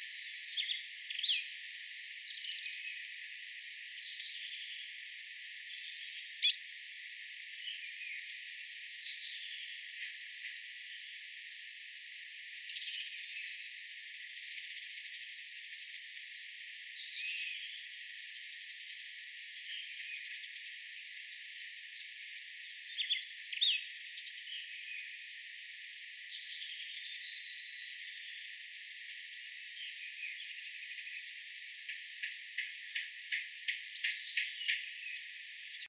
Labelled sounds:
Crimson-breasted Finch (Rhodospingus cruentus)
- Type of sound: song